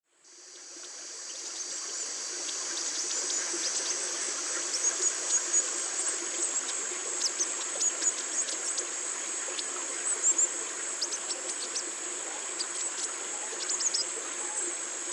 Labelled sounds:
Black Sunbird (Leptocoma aspasia)
- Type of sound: song
- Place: Lolobata National Park, Binagara Halmahera, Indonesia
- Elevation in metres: 190
- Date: 2015-01-04 15:30